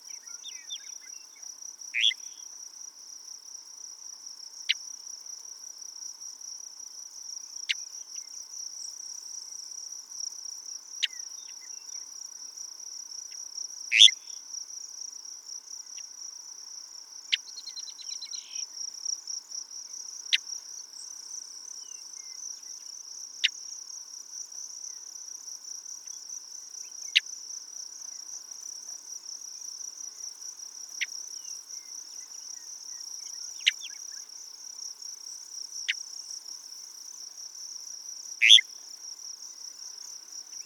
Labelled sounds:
Western Meadowlark (Sturnella neglecta)
- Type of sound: alarm call